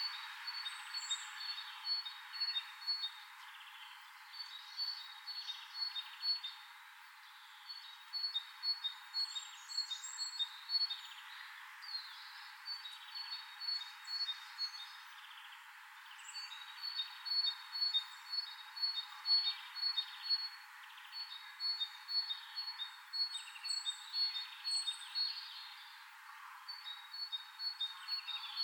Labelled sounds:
Great Tit (Parus major)
- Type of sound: call